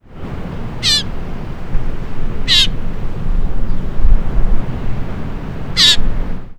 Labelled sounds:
Espanola Mockingbird (Mimus macdonaldi)
- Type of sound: call
- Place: Espanola, Galapagos, Ecuador
- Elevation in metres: 120
- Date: 2024-02-27 16:23